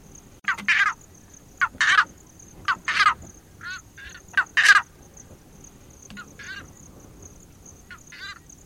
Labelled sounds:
White-bellied Bustard (Eupodotis senegalensis)
- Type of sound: flight call
- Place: Grahamstown, Western District, Eastern Cape, South Africa
- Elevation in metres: 600
- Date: 2016-04-14 17:30
- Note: One bird recorded while flying past and another one responding from short open grassland in the late afternoon